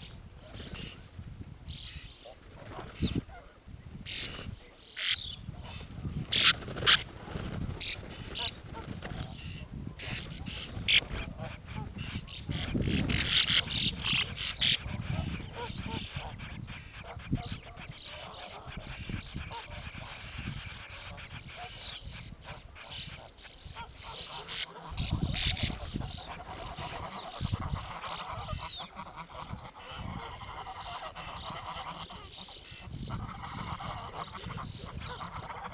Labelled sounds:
Sand Martin (Riparia riparia)
- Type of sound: flight call